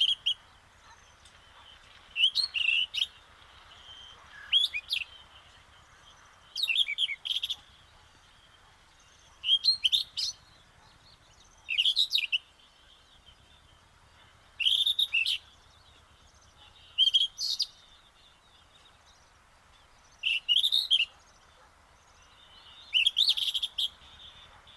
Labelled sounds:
Rufous-tailed Scrub Robin (Cercotrichas galactotes)
- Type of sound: song